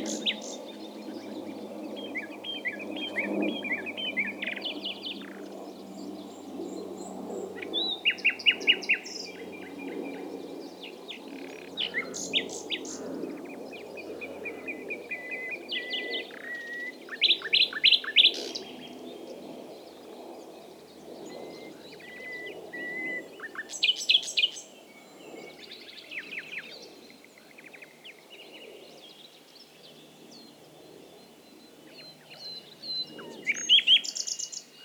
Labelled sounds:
Common Nightingale (Luscinia megarhynchos)
- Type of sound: song